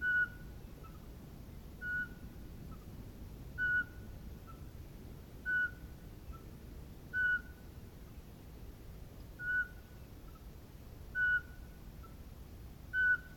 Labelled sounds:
Eurasian Pygmy Owl (Glaucidium passerinum)
- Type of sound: song